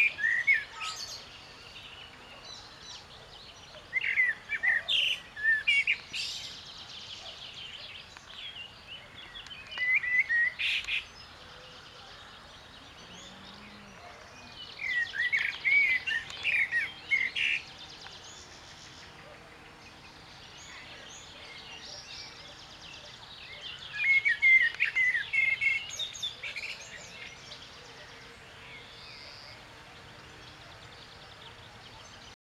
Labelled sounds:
Common Blackbird (Turdus merula)
- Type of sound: song